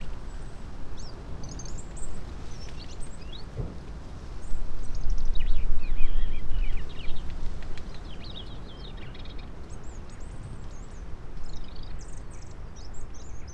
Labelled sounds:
European Robin (Erithacus rubecula)
- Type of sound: song
- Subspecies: melophilus
- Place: Bamburgh, Northumberland, England, United Kingdom
- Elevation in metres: 10
- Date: 2024-02-20 07:58